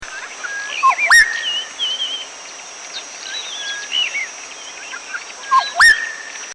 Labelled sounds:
Black-headed Oriole (Oriolus larvatus)
- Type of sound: call
- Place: Mihingo Lodge, Lake Mburo NP, Uganda
- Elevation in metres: 1322
- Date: 2010-03-30 12:00
- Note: 1 of 3 different calls recorded